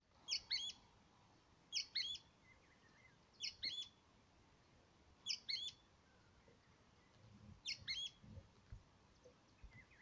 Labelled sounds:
Sooty-fronted Spinetail (Synallaxis frontalis)
- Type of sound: song
- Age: adult
- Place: Federal, Entre Ríos, Argentina
- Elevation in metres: 60
- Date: 2019-10-05 17:30